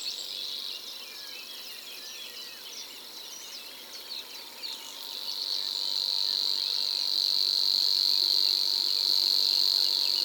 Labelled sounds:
Savi's Warbler (Locustella luscinioides)